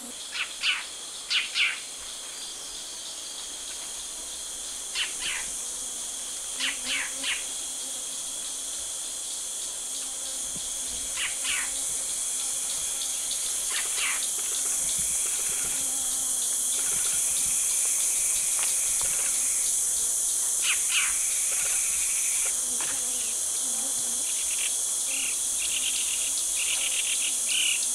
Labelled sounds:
White-headed Vanga (Artamella viridis)
- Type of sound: song